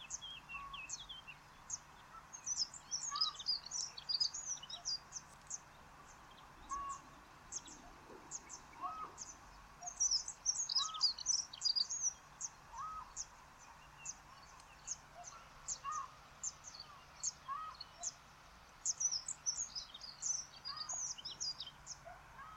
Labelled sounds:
Dunnock (Prunella modularis)
- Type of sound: song